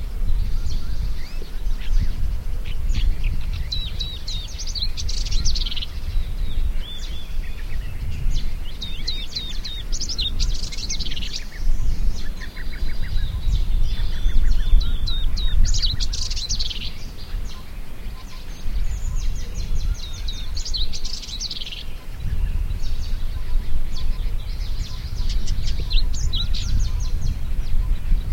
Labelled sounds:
Blunt-winged Warbler (Acrocephalus concinens)
- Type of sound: song